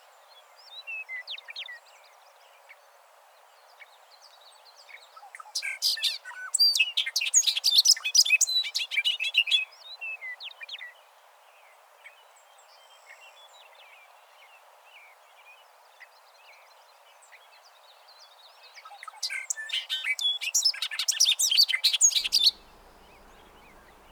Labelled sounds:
Bobolink (Dolichonyx oryzivorus)
- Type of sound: song